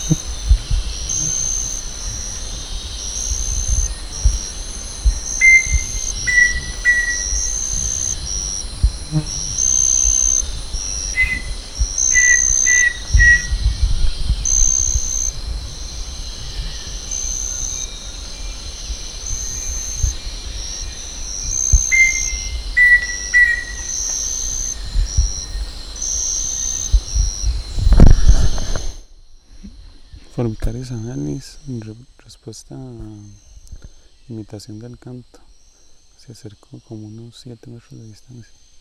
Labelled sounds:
Black-faced Antthrush (Formicarius analis)
- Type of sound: song